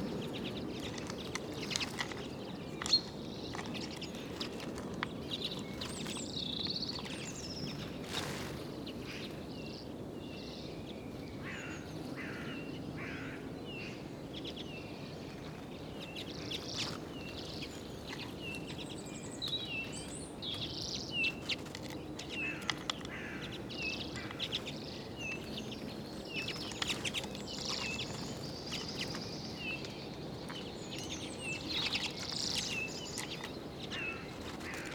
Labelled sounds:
Common Redpoll (Acanthis flammea)